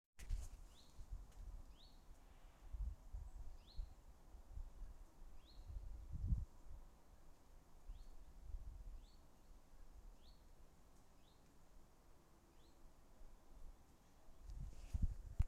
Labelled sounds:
Common Chiffchaff (Phylloscopus collybita)
- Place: Cuenca Alta del Manzanares (near Soto del Real), Madrid, Comunidad de Madrid, Spain
- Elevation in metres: 950
- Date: 2022-11-21 11:30